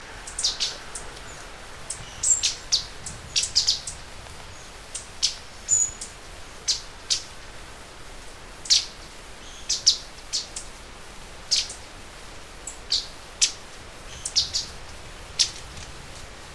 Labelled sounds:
Buff-throated Warbling Finch (Microspingus lateralis)
- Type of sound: call
- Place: Algulhas Negras road, Rio de Janeiro, Brazil
- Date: 2004-07-31 08:15
- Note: ID certainty 100%. (Archiv. tape 328 side B track 22 seq. A)